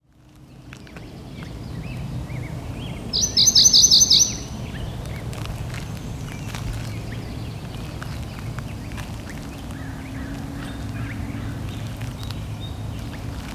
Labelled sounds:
Spotted Towhee (Pipilo maculatus)
- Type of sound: song
- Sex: male
- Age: adult
- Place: Snoqualmie Wildlife Area - Stillwater Unit, United States
- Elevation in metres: 20
- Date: 2023-05-20 08:09
- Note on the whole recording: Same bird as XC878337. Recorded with Voice Record Pro on iPhoneSE and normalized to -3dB. Beginning and end trimmed to remove noises by the recordist and faded in/out but otherwise no modifications